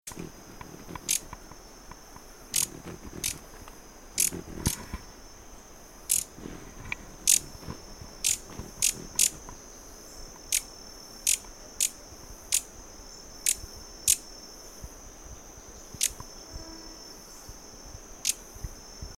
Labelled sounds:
Speckled Hummingbird (Adelomyia melanogenys)
- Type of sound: call
- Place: Cerros del Sira, Peru
- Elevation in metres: 1300
- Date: 2010-08-02 08:20
- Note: Perched and in flight